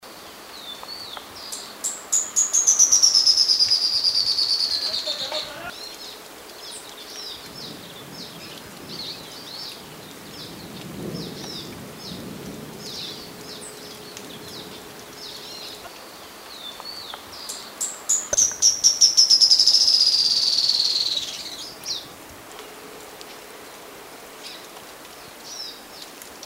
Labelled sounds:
Rusty-vented Canastero (Asthenes dorbignyi)
- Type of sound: song
- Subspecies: dorbignyi
- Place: Azul Pampa, Jujuy, Argentina
- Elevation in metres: 3300
- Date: 2009-03-10
- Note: A bird singing just after a storm passed you can still hear the thunder in the back ground